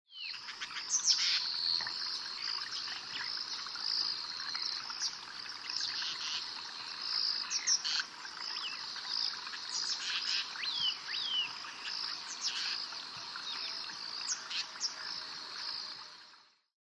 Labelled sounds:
Southern Black Tit (Melaniparus niger)
- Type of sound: call
- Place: Cheetah Inn area, Hoedspruit, Limpopo, South Africa
- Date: 2013-02-13 16:00